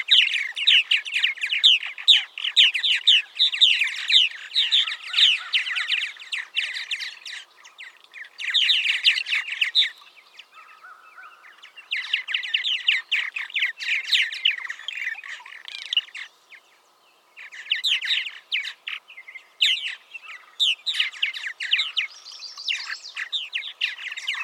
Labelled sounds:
Purple Martin (Progne subis)